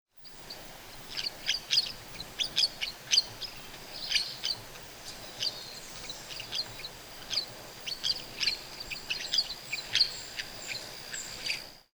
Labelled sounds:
Rose-faced Parrot (Pyrilia pulchra)
- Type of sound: call
- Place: Mashpi Road, Pichincha, Ecuador
- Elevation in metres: 1300
- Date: 2012-02-15 8:50
- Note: Natural vocalization, perched